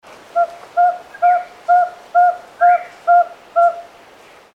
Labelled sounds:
Rainforest Scops Owl (Otus rutilus)
- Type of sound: song
- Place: Bemenavika, Madagascar
- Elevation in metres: 1700
- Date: 2019-08-14